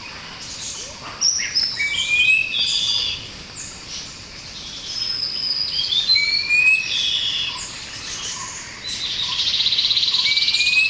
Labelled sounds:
Marbled Wren-Babbler (Turdinus marmoratus)
- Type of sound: song